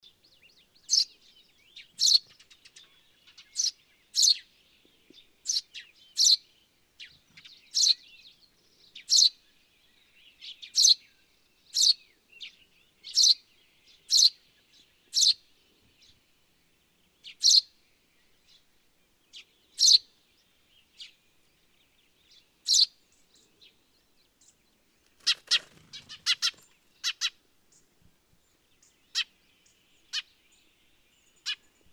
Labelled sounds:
Eurasian Tree Sparrow (Passer montanus)
- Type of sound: begging call, call
- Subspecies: dilutus
- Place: Erdenesant, Mongolia
- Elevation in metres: 1430
- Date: 2013-05-23 05:27